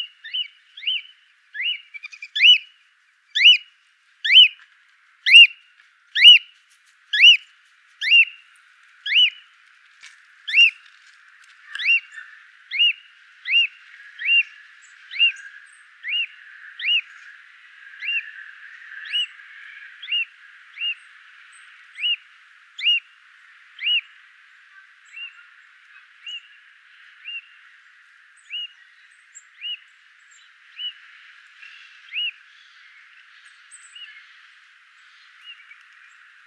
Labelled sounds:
Cockatiel (Nymphicus hollandicus)